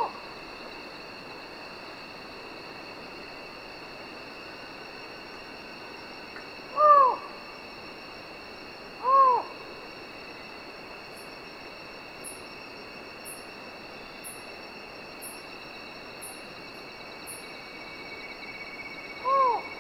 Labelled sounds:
Collared Forest Falcon (Micrastur semitorquatus)
- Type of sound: call